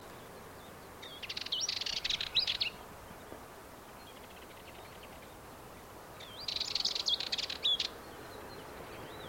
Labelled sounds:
Tristram's Warbler (Curruca deserticola)
- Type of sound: song
- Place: Tizi N'Tichka, Al Haouz, Marrakesh-Safi, Morocco
- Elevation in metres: 2200
- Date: 2017-04-03 10:00